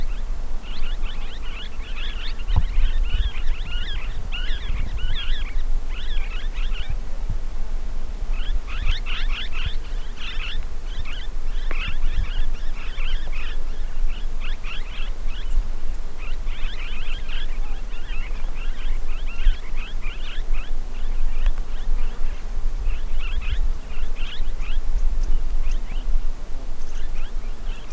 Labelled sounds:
Barred Parakeet (Bolborhynchus lineola)
- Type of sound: flight call
- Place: Canaan - Ratachal 1, Peru
- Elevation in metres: 2100
- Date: 2022-07-11 08:30
- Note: flock of 8 birds